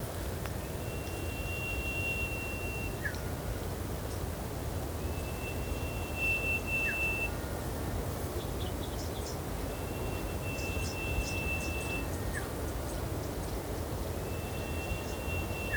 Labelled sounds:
Common Iora (Aegithina tiphia)
- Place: Varadhamanathi dam, Palani, Tamil Nadu, India
- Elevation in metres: 360
- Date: 2021-01-17 12:16
- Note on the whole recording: Recorded at Varadhamanathi dam, located in the lower elevation of The Palani Hills, Western Ghats. A raptor was circling overhead, and this bird (and another of the same species towards the end?) starting giving out long whistles